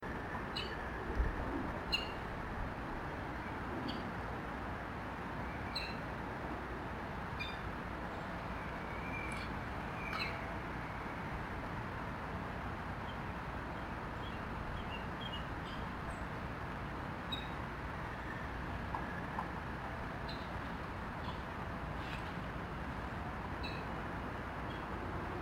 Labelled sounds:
Blue Jay (Cyanocitta cristata)
- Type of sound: call
- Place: Central Park, New York city, USA, United States
- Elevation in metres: 20
- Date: 2019-10-23 14:15
- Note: This call was recorded when I was taking video of a Blue Jay near the Ramble section of the park. I have used Audacity to reduce the noise from the traffic